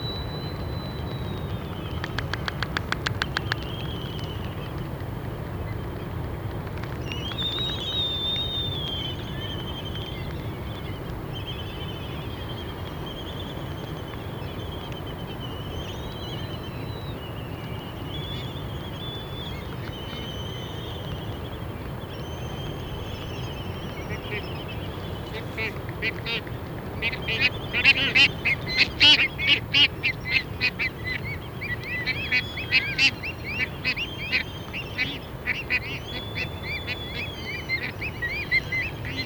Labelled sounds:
Black-footed Albatross (Phoebastria nigripes)
- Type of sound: call